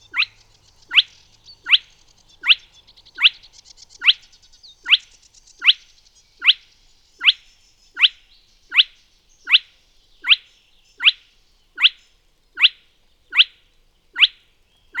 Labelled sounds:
Spotted Crake (Porzana porzana)
- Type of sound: song
- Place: Hammervatnet, Levanger, Nord-Trøndelag, Norway
- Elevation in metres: 30
- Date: 2015-06-29 04:00